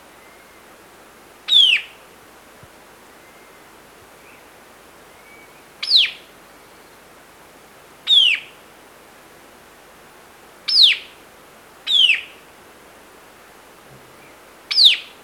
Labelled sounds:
White-capped Tanager (Sericossypha albocristata)
- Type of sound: call